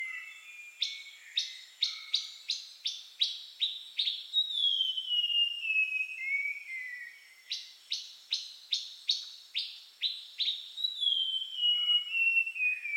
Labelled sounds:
Moustached Babbler (Malacopteron magnirostre)
- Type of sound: song
- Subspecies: magnirostre
- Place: Penang Island, Penang NP, Malaysia
- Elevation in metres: 320
- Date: 2020-02-12 7:30